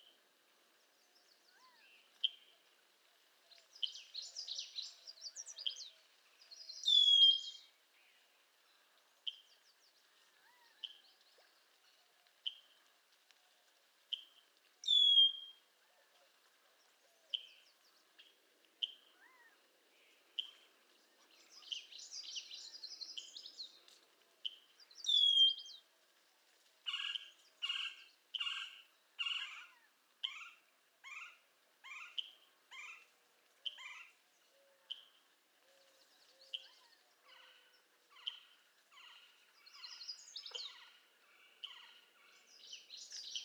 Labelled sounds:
Red-winged Blackbird (Agelaius phoeniceus)
- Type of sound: call